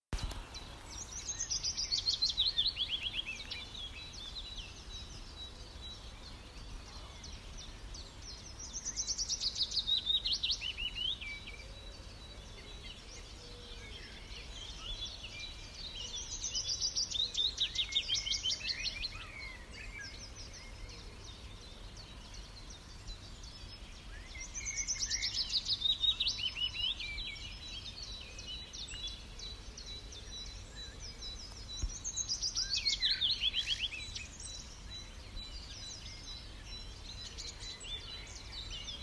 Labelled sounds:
Willow Warbler (Phylloscopus trochilus)
- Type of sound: song
- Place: Mittelsachsen (near Freiberg), Chemnitz, Sachsen, Germany
- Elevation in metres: 460
- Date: 2020-05-10 06:44
- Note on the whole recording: Phylloscopus trochilus, singing in the morning on a clear day while sitting on a birch tree at about 10 metres height. The site is located right next to a main path of the municipal woods of Freiberg (Saxony) with mixed, high but not very dense vegetation